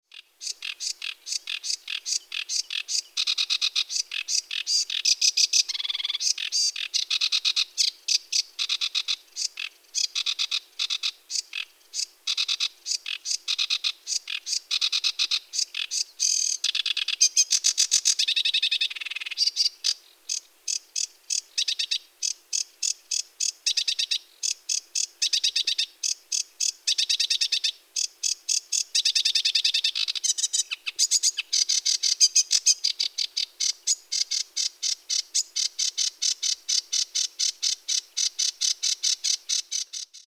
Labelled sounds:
Sedge Warbler (Acrocephalus schoenobaenus)
- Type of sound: song
- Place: Hornborgasjön, Västra Götalands län, Sweden
- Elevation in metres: 120
- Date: 1967-06-03 00:00
- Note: recording is increased by 3 db